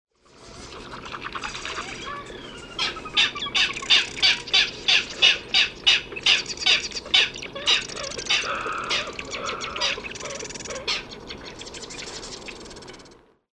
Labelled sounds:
Ridgway's Rail (Rallus obsoletus)
- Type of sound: call
- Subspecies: yumanensis
- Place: north end of Garst Rd, Calipatria, Imperial County, California, United States
- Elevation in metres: -70
- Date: 2018-01-31 09:46